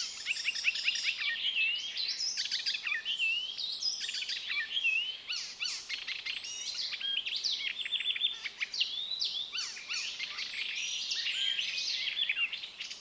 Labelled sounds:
Icterine Warbler (Hippolais icterina)
- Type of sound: song